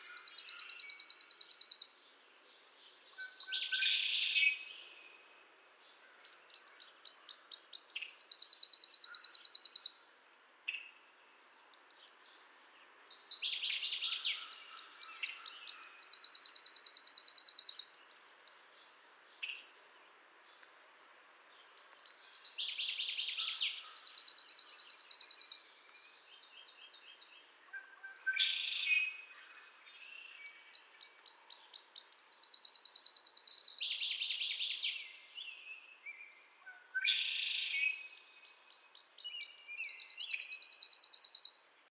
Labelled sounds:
Tennessee Warbler (Leiothlypis peregrina)
- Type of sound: song